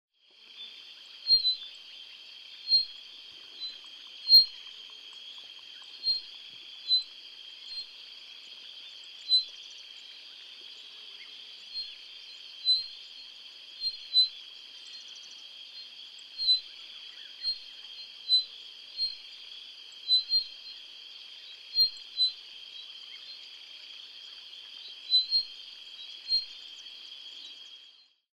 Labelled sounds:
Fan-tailed Grassbird (Catriscus brevirostris)